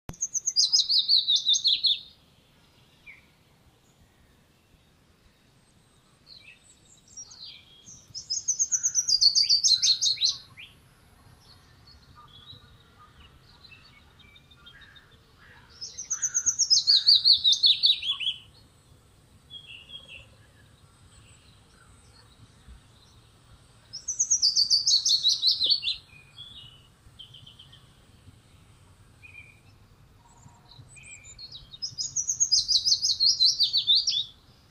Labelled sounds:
Willow Warbler (Phylloscopus trochilus)
- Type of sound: song
- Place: Brandenburg (near Spreenhagen), Brandenburg, Germany
- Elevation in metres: 40
- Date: 2017-04-02 06:32